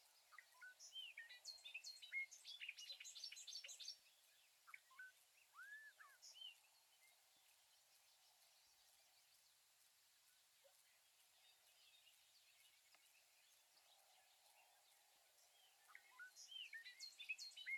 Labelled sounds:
Bobolink (Dolichonyx oryzivorus)
- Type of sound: song